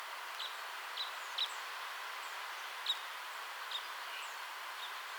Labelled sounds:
Red Crossbill (Loxia curvirostra)
- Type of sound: call
- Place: Baikal Ringing Station, Tankhoy, Irkutsk, Russian Federation
- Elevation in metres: 440
- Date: 2018-05-17 06:09